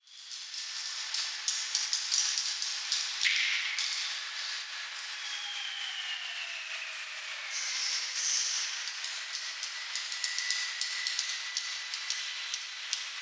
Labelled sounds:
Edible-nest Swiftlet (Aerodramus fuciphagus)
- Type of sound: call
- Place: Orchard Road, Singapore
- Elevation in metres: 10
- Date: 2012-10-20 21:30